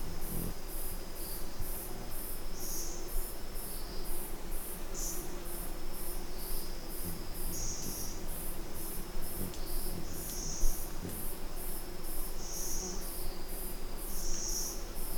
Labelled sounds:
Rufous-vented Whitetip (Urosticte ruficrissa)
- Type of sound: humming (wing beats)